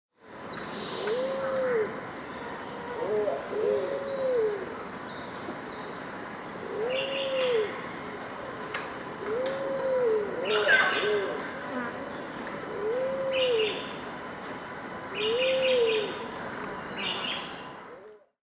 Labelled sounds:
Coroneted Fruit Dove (Ptilinopus coronulatus)
- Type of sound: song
- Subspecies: quadrigeminus
- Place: Nekiei, Wario River, East Sepik Province, Papua New Guinea
- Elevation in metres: 65
- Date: 2011-02-26 10:35